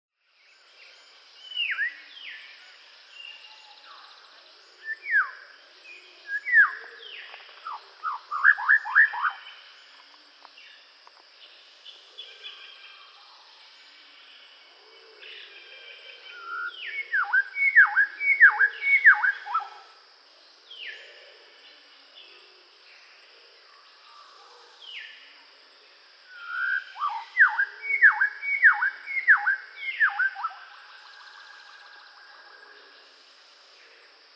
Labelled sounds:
Andaman Shama (Copsychus albiventris)
- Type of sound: song
- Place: Road to Chidya Tapu, South Andaman County, Andaman and Nicobar Islands, India
- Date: 2017-04-21 17:45